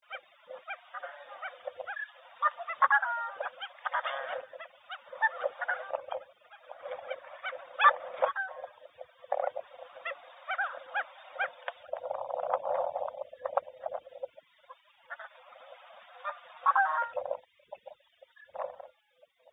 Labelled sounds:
Coscoroba Swan (Coscoroba coscoroba)
- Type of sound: call
- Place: Reserva Biológica do Mato Grande - Arroio Grande, Rio Grande do Sul, Brazil
- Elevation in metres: 0
- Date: 2008-05-17 10:50